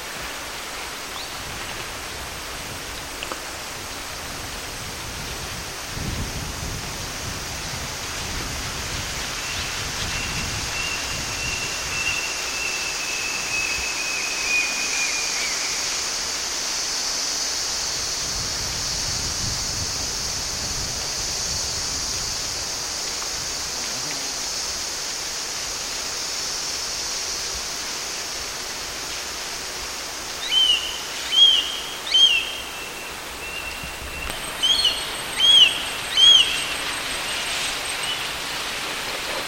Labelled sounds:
Variable Goshawk (Accipiter hiogaster)
- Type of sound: call